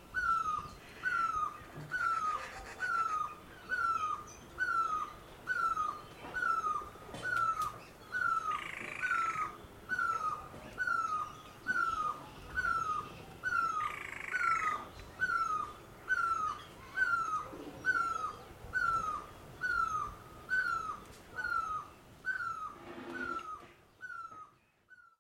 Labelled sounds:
Great Barbet (Psilopogon virens)
- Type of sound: call